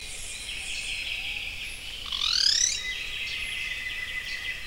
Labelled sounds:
Spot-breasted Wren (Pheugopedius maculipectus)
- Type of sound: call
- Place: Bonampak, Chiapas, Mexico
- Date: 2003-04-10 06:45
- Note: ID certainty 100%. (Archiv. tape 163 side B track 11 seq. A)